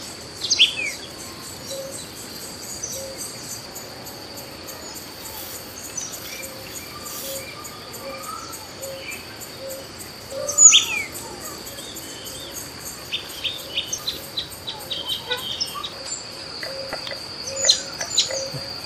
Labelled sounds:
Tropical Pewee (Contopus cinereus)
- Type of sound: song
- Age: adult
- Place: Goiânia Goiás, Haras Porto Novo., Brazil
- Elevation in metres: 850
- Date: 2020-03-10 6:58